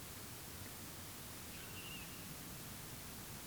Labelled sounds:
Water Rail (Rallus aquaticus)
- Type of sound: nocturnal flight call
- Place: Presly, Cher, Centre-Val de Loire, France
- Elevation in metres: 200
- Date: 2021-02-25 21:30